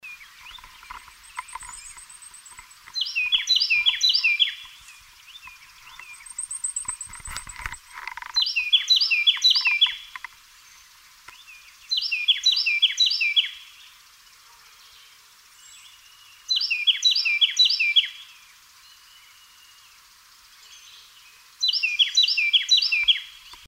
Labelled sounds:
Carolina Wren (Thryothorus ludovicianus)
- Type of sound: song
- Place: Arburetum, Lexington, Fayette County, Kentucky, United States
- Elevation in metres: 320
- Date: 2015-05-05